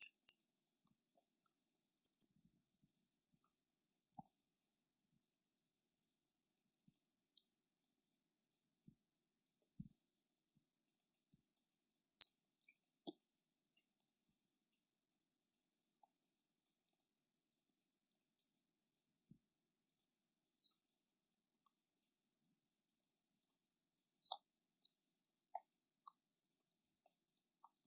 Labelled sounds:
Arctic Warbler (Phylloscopus borealis)
- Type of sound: call
- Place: Sablayan Penal Colony, Mindoro, Philippines
- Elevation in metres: 440
- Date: 2017-10-15 09:00
- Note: singe note